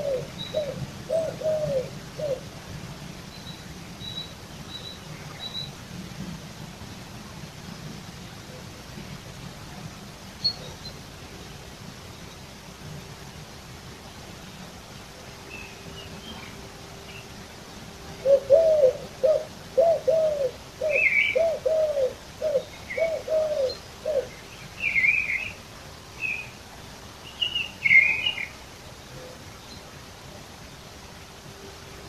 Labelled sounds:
Eurasian Collared Dove (Streptopelia decaocto)